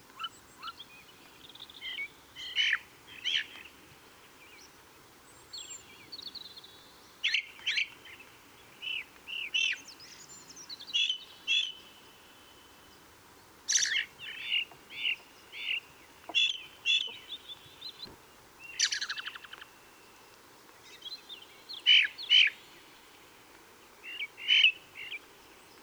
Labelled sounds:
Ring Ouzel (Turdus torquatus)
- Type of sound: song